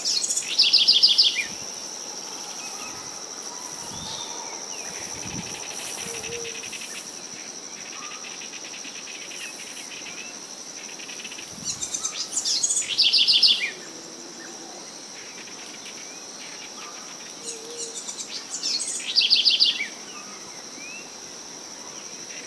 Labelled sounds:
House Wren (Troglodytes aedon)
- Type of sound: song